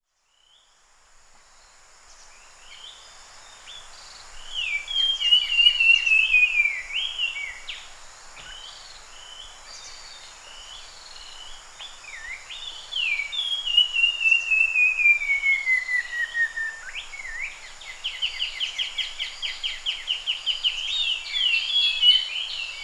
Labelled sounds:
Rufous-crowned Babbler (Malacopteron magnum)
- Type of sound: song
- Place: Danum Valley, Sabah, Borneo, Malaysia
- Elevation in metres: 300